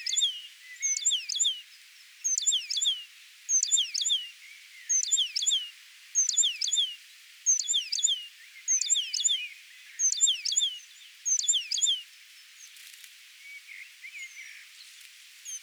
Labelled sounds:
Eurasian Penduline Tit (Remiz pendulinus)
- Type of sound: song